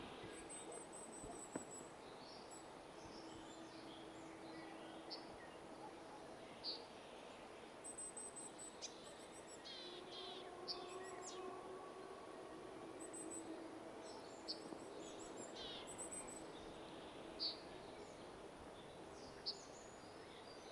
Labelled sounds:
Willow Tit (Poecile montanus)
- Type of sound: call
- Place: Gmina Krzeszowice (near Psary), chrzanowski, małopolskie, Poland
- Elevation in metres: 420
- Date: 2022-04-09 17:30